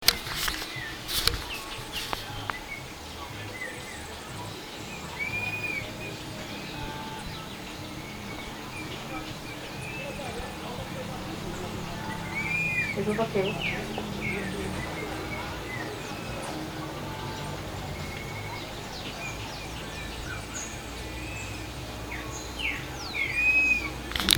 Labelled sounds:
Yellow-backed Oriole (Icterus chrysater)
- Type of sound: song
- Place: Andes, Antioquia, Colombia
- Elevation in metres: 1500
- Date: 2013-05-15 10:00